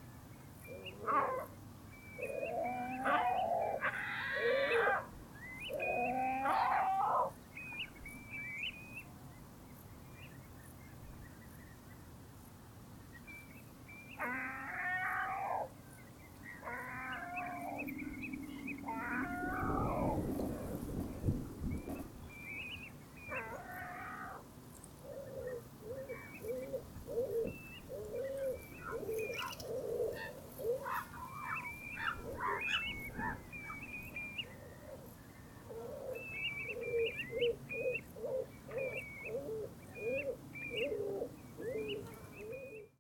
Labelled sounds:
Great Black-backed Gull (Larus marinus)
- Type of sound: call